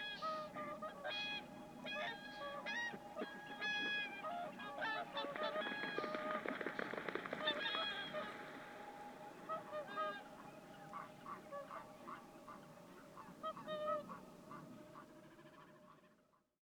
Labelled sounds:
Whooper Swan (Cygnus cygnus)
- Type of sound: call